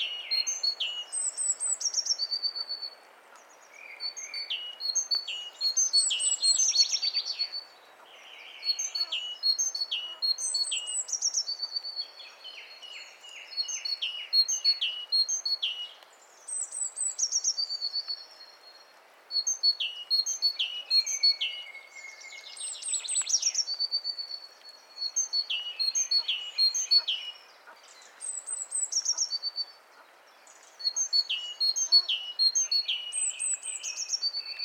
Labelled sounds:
Great Tit (Parus major)
- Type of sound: song